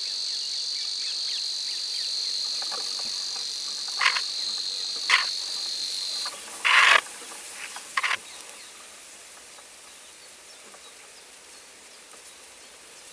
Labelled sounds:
Savi's Warbler (Locustella luscinioides)